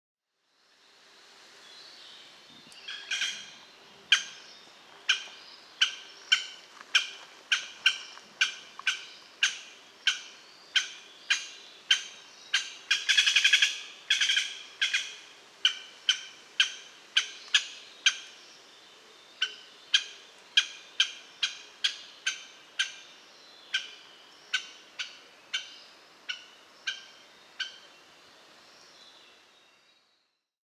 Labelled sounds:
Japanese Green Woodpecker (Picus awokera)
- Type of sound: call
- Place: Mi-ike, Miyazaki Prefecture, Japan
- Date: 2015-05-24 6:00